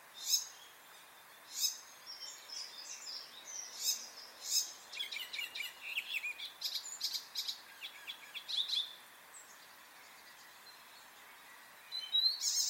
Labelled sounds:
Icterine Warbler (Hippolais icterina)
- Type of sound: song